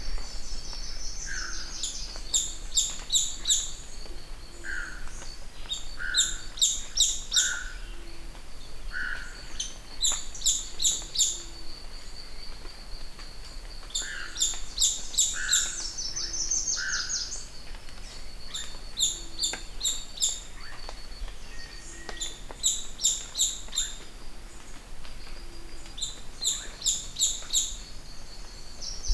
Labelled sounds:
Streak-capped Treehunter (Thripadectes virgaticeps)
- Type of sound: call
- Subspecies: virgaticeps
- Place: Distrito Metropolitano de Quito, Pichincha, Parroquia Nanegalito, Nueva Granada, Hacienda Los Yumbos, Ecuador
- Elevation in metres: 1600
- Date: 2023-10-01 07:27